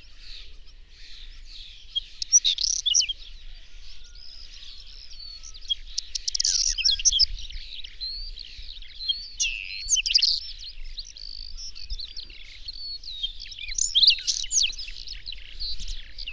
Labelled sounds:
Whinchat (Saxicola rubetra)
- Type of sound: song